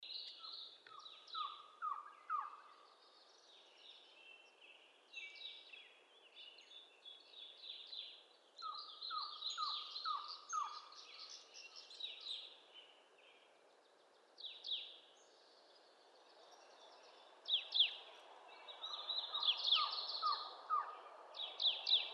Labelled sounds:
Mountain Trogon (Trogon mexicanus)
- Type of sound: song
- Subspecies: clarus
- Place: Mesa El Campanero, Yécora, Sonora, Mexico
- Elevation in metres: 2100
- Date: 2018-05-16 09:27
- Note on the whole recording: two birds somewhat apart from each other, but a pair as seen later; same birds as in XC450759 (better)